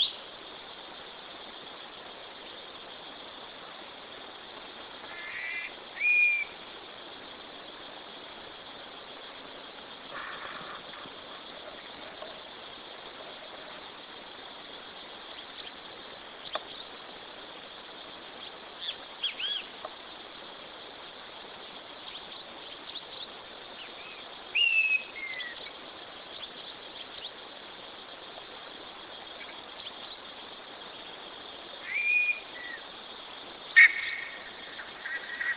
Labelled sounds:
Helmeted Manakin (Antilophia galeata)
- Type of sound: song